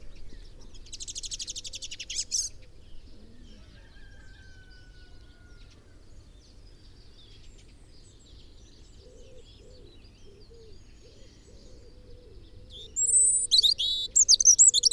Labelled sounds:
European Robin (Erithacus rubecula)
- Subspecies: melophilus
- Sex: male
- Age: adult
- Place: Ryedale District, (near Helperthorpe), North Yorkshire, England, United Kingdom
- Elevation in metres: 80
- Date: 2021-03-26 06:52
- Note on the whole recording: Robin song ...dpa 4060s in parabolic to mixpre3 ... not edited ... background noise